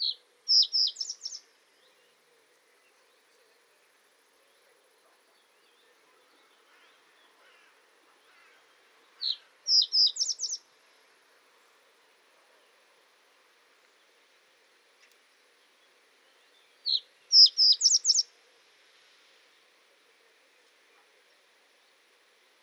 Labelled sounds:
Common Reed Bunting (Emberiza schoeniclus)
- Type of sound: song